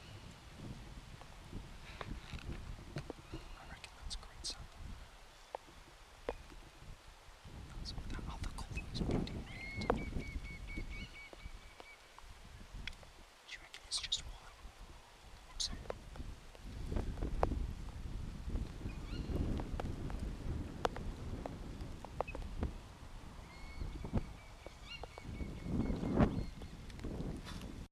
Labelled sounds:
Little Grebe (Tachybaptus ruficollis)